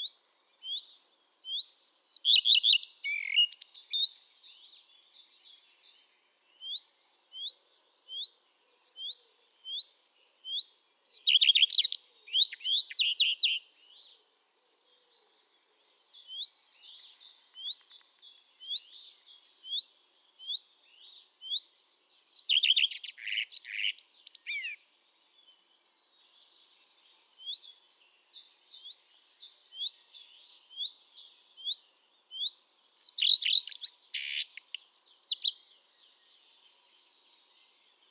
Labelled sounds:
Common Redstart (Phoenicurus phoenicurus)
- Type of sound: song